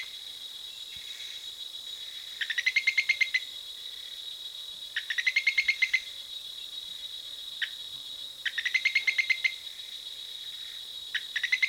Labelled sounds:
White-eyed Tody-Tyrant (Hemitriccus zosterops)
- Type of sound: call?